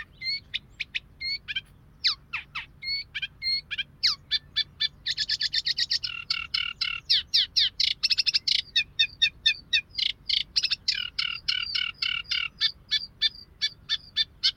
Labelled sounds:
Eurasian Reed Warbler (Acrocephalus scirpaceus)
- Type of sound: song